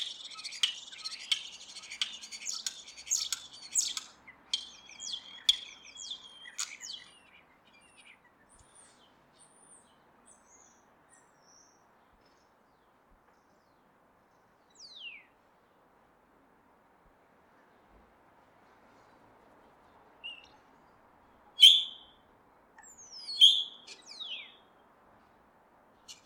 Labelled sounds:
Common Starling (Sturnus vulgaris)
- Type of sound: song